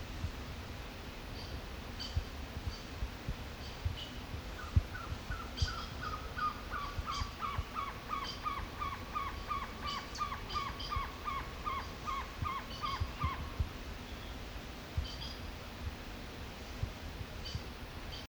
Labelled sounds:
Gartered Trogon (Trogon caligatus)
- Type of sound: song